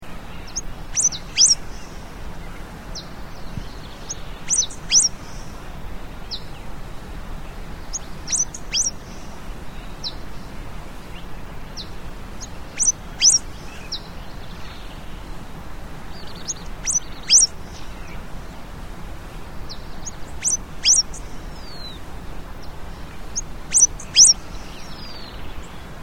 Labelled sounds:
Pampa Finch (Embernagra platensis)
- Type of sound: song
- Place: Camillaya, near Inquisivi, La Paz, Bolivia
- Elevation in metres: 2750
- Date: 1993-12-05 8:00